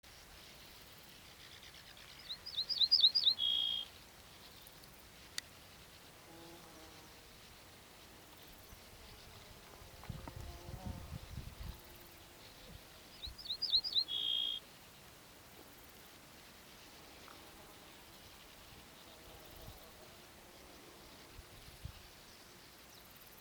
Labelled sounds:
Ortolan Bunting (Emberiza hortulana)
- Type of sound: song
- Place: Soldybaevo, Kozlovskiy Rayon, Chuvashia Republic, Russian Federation
- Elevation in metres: 50
- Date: 2023-06-09 10:00